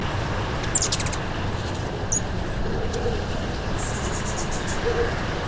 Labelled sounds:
Ruby-throated Hummingbird (Archilochus colubris)
- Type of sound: call
- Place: San Pablo Etla, Oaxaca, Mexico
- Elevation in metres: 1700
- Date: 2016-11-04 08:30
- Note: Wildtronics mono Amplified DR05 seen